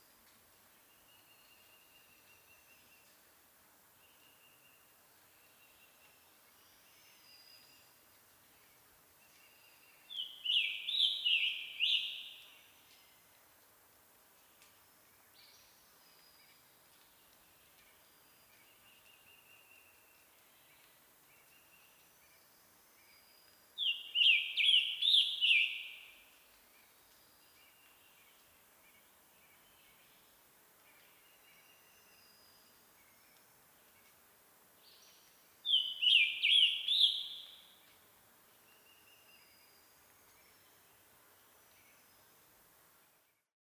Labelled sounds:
Scarlet Tanager (Piranga olivacea)
- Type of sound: song